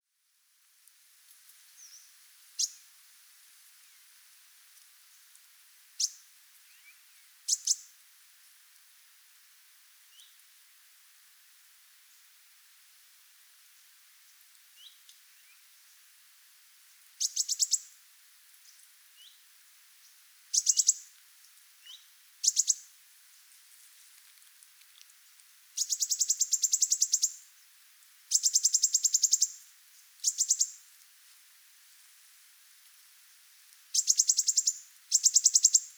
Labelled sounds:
Mrs. Gould's Sunbird (Aethopyga gouldiae)
- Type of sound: subsong
- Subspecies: dabryii
- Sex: male
- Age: adult
- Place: Doi Pha Hom Pok National Park (near Pong Nam Ron), Fang District, Chiang Mai, Thailand
- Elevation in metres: 1600
- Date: 2021-12-24 09:30